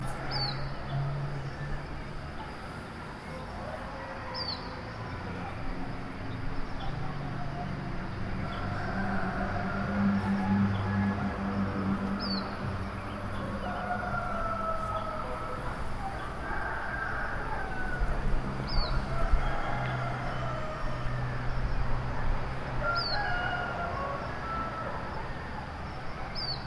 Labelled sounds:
Black Phoebe (Sayornis nigricans)
- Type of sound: dawn song
- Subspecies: angustirostris
- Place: Hotel Cattleya Real, Piñas, El Oro, Ecuador
- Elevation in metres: 1000
- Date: 2020-02-11 06:04